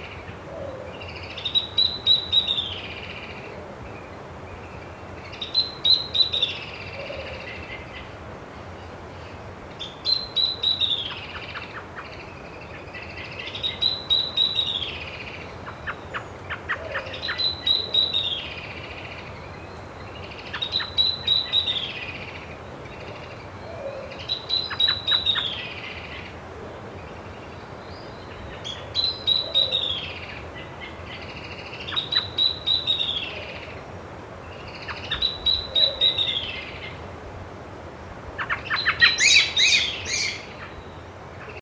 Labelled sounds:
Line-cheeked Spinetail (Cranioleuca antisiensis)
- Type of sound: song